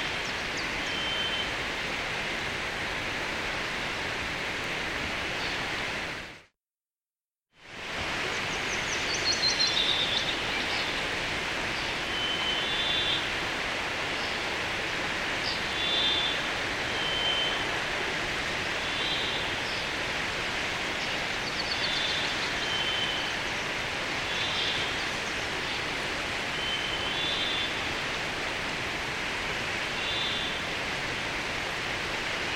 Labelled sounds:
Brambling (Fringilla montifringilla)